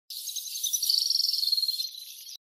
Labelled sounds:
Lark-like Brushrunner (Coryphistera alaudina)
- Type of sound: song
- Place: Altos de Chipión, San Justo, Córdoba, Argentina
- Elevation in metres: 70
- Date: 2023-08-04 15:00